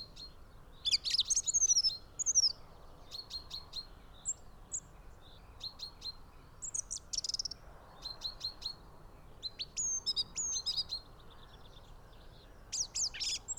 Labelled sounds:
Song Thrush (Turdus philomelos)
- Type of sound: song